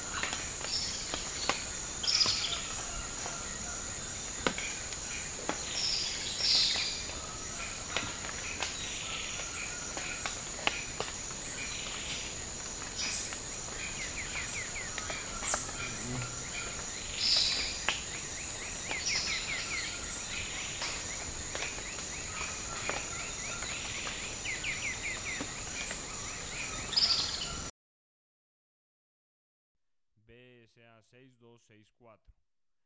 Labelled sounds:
Sulphury Flycatcher (Tyrannopsis sulphurea)